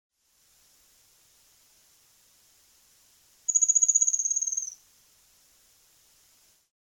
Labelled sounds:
White-barred Piculet (Picumnus cirratus)
- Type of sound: call
- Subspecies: pilcomayensis
- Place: San Javier, Santa Fe, Argentina
- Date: 2005-03-10